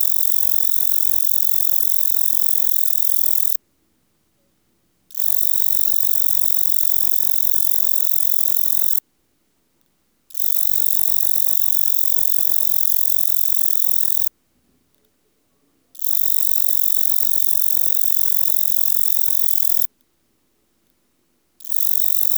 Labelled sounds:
Roesel’s Bush-cricket (Roeseliana roeselii)
- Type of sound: calling song